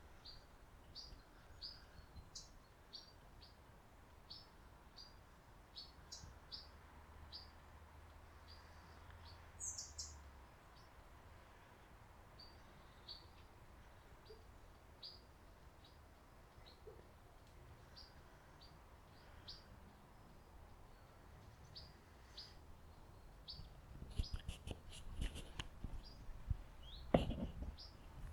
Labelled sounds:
Common Chiffchaff (Phylloscopus collybita)
- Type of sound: call
- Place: Bobingen / Schwettinger -in Bayern, Germany
- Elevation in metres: 516
- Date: 2022-08-16